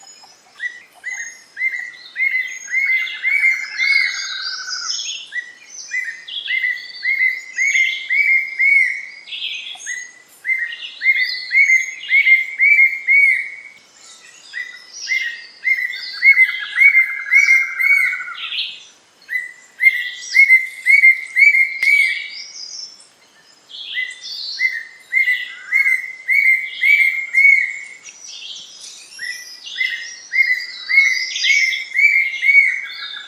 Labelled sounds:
Bright-rumped Attila (Attila spadiceus)
- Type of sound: song
- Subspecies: uropygiatus
- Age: adult
- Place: ESEC de Murici, Murici-AL, Alagoas, Brazil
- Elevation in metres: 600
- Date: 2022-01-12 6:33